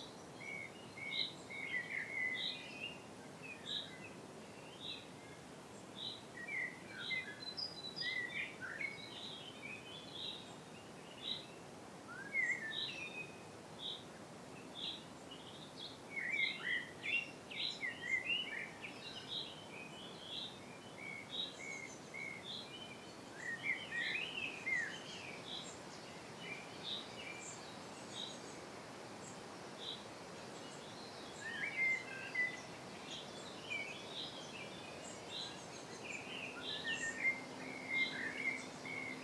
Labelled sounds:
Common Chaffinch (Fringilla coelebs)
- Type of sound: call